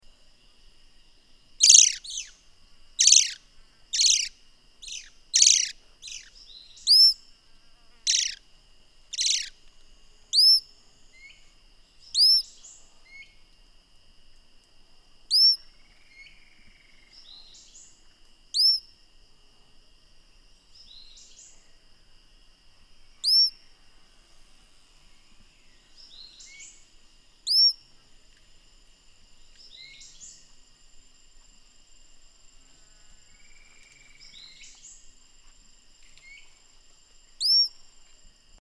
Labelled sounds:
White-browed Purpletuft (Iodopleura isabellae)
- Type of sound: call
- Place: Mitu, Vaupes, Colombia
- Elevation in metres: 190
- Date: 2011-06-12 07:00
- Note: calls from a bird in response to playback